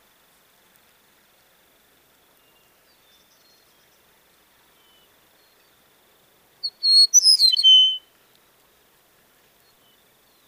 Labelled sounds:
Eastern Meadowlark (Sturnella magna)
- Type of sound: song